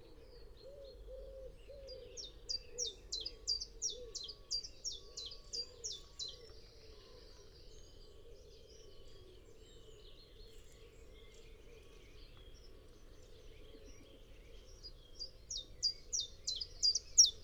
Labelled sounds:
Common Chiffchaff (Phylloscopus collybita)
- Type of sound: song
- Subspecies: collybita
- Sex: male
- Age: adult
- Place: Ryedale District (near Helperthorpe), North Yorkshire, England, United Kingdom
- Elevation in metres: 80
- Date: 2023-04-08 06:36